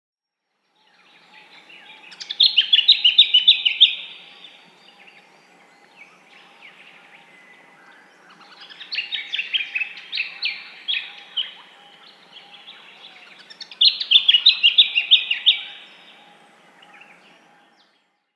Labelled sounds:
Yellow-faced Honeyeater (Caligavis chrysops)
- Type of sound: song
- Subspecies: chrysops
- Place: Dunn's Swamp, Wollemi National Park, New South Wales, Australia
- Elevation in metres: 650
- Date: 2016-10-24 07:00